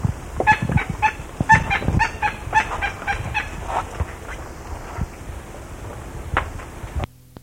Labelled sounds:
Grey-breasted Mountain Toucan (Andigena hypoglauca)
- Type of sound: song
- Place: Sumaco, Camp 3, Provincia de Napo, Ecuador
- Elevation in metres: 2800
- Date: 2004-04-15 07:00